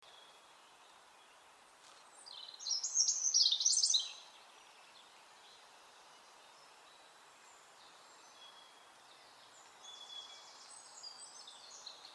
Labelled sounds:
European Robin (Erithacus rubecula)
- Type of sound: song
- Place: Königstuhl Heidelberg, Germany
- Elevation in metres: 550
- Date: 2018-05-11 06:30